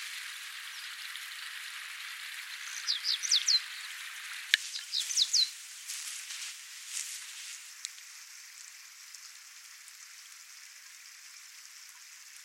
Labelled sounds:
Cinnamon-breasted Bunting (Emberiza tahapisi)
- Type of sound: song